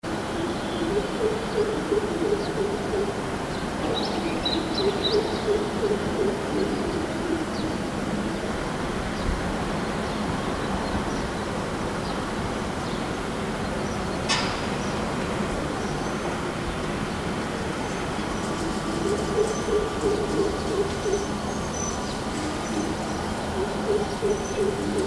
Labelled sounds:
Greater Coucal (Centropus sinensis)
- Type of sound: song
- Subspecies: sinensis
- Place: India Shapura House, Bani Park, Jaipur, Rajastan, India
- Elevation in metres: 200
- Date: 2011-03-09